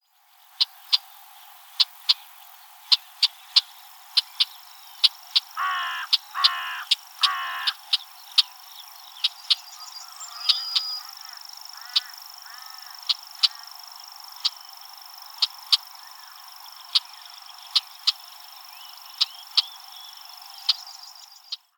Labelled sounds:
Red-backed Shrike (Lanius collurio)
- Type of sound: call, song
- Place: Pevestorfer Wiesen, Hoehbeck, Niedersachsen, Germany
- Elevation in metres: 15
- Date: 2012-07-04
- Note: in some shrubs surrounded by meadows. Bird (male) seen